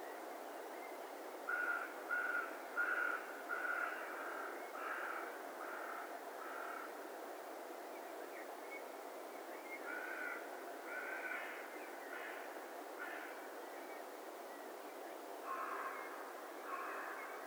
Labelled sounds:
Carrion Crow (Corvus corone)
- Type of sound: call